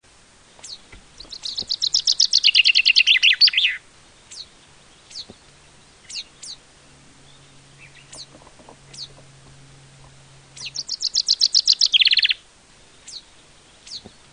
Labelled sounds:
Common Chaffinch (Fringilla coelebs)
- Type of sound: song
- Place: Reserva Natural do Estuário do Sado, Alcácer do Sal, Setubal District, Portugal
- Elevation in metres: 20
- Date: 2013-02-08 08:00